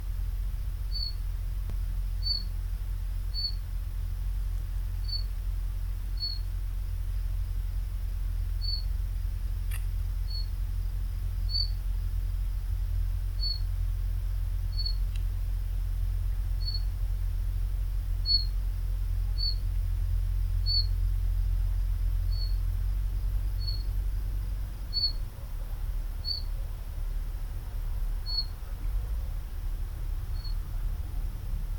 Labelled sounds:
Thrush Nightingale (Luscinia luscinia)
- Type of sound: call
- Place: Atessa, Provincia di Chieti, Abruzzo, Italy
- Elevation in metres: 240
- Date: 2023-08-11 20:00